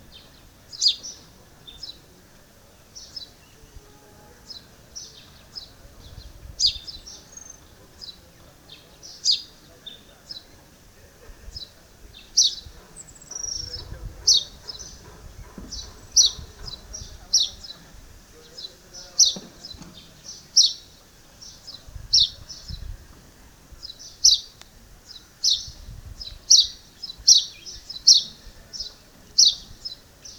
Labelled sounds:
House Sparrow (Passer domesticus)